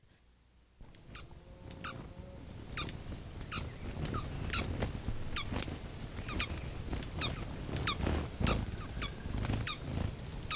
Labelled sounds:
Buff-winged Starfrontlet (Coeligena lutetiae)
- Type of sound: song
- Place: La Cristalina, Aranzazu, Caldas, Colombia
- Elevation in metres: 3100
- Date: 2002-02-22